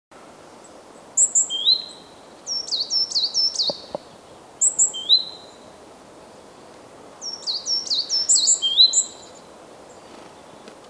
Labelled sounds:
Great Tit (Parus major)
- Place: Augsburg, Siebentischwald (g), Germany
- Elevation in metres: 491
- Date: 2012-02-26